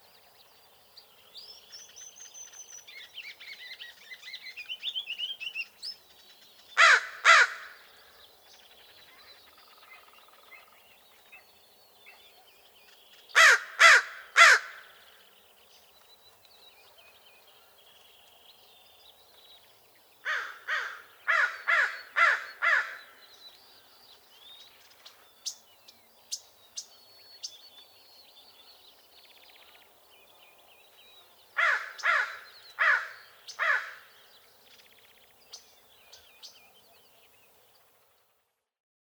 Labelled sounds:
American Crow (Corvus brachyrhynchos)
- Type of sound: call